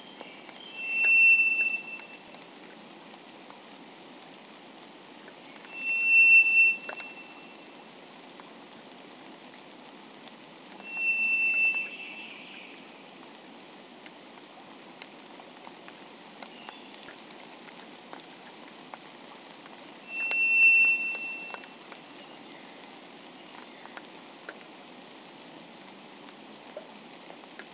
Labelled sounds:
White's Thrush (Zoothera aurea)
- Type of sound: song